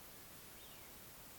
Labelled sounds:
Eurasian Wigeon (Mareca penelope)
- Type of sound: nocturnal flight call
- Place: Cheshire St, Audlem, Cheshire, England, United Kingdom
- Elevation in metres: 70
- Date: 2020-09-18 02:42